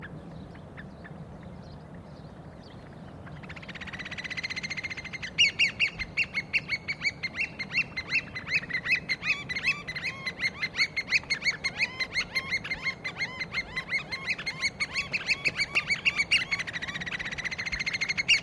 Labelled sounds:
Variable Oystercatcher (Haematopus unicolor)
- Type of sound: call
- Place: Waipu, Northland, New Zealand
- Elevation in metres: 0
- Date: 2020-01-17 10:00